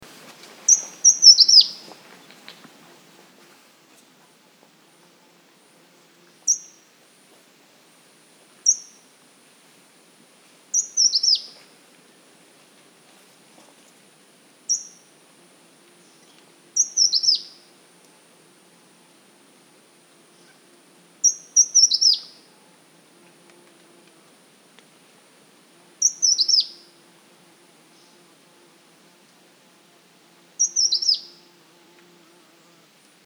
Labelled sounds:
Chestnut-headed Tesia (Cettia castaneocoronata)
- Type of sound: song
- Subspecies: castaneocoronata
- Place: Eaglenest Wildlife Sanctuary, Arunachal Pradesh, India
- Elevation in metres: 2600
- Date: 2013-04-26 10:37